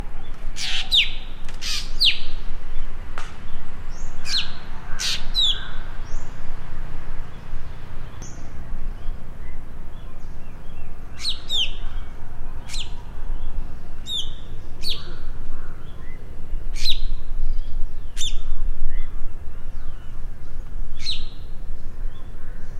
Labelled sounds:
Jerdon's Leafbird (Chloropsis jerdoni)
- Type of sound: song
- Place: Tanasa, Thane, Maharashtra, India
- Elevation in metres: 120
- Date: 2019-01-12 07:30